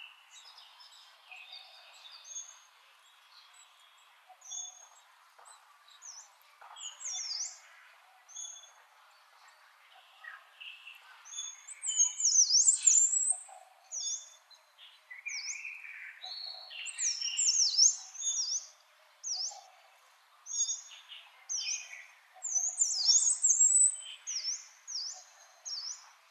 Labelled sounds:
Yellow-browed Warbler (Phylloscopus inornatus)